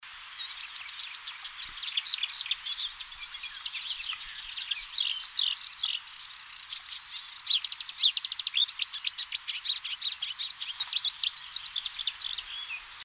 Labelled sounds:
Marsh Warbler (Acrocephalus palustris)
- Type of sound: song
- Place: Eittinger Weiher, Oberbayern, Bayern, Germany
- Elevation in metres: 440
- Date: 2017-05-19 10:00